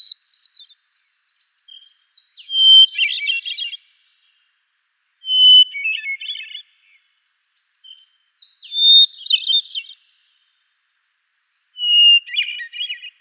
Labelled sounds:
Hermit Thrush (Catharus guttatus)
- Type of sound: song